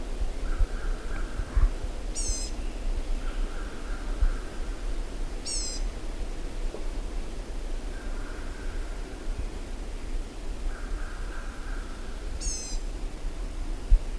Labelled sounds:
Blue-grey Gnatcatcher (Polioptila caerulea)
- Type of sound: call
- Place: Michigan, Sharon Hollow, United States
- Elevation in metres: 250
- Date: 2008-05-22